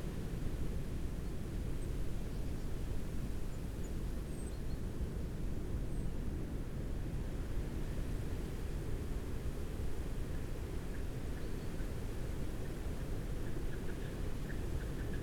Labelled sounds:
Eurasian Blue Tit (Cyanistes caeruleus)